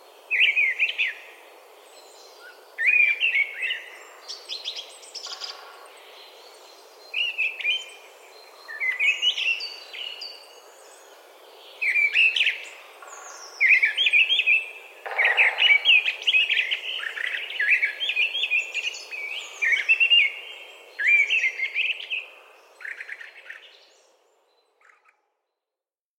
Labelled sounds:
Mistle Thrush (Turdus viscivorus)
- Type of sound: song